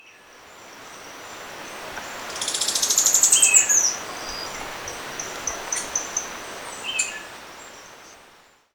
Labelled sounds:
Pacific Tuftedcheek (Pseudocolaptes johnsoni)
- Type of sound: song
- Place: Reserva Natural río Ñambí, Vereda el Barro, Altaquer, Barbacoas, Nariño., Colombia
- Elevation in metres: 1300
- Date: 2014-01-20 11:10
- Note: One bird in subcanopy in perifery of mixed flock. Distance: 25 m to mic. ID accurancy: 90%. Habitat: Low montane rain forest. Code: NAMBI _1362A. TASCAM DR 100 MKII with Sennheiser ME 66